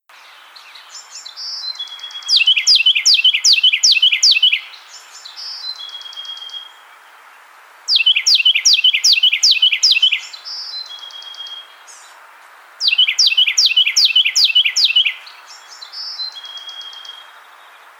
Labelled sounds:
Carolina Wren (Thryothorus ludovicianus)
- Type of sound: song
- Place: Northwest Vista College, San Antonio, Bexar, Texas, United States
- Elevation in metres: 280
- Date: 2011-03-13 12:30
- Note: Bewick's Wren and Carolina Wren Some high pass filtering to remove noise of nearby traffic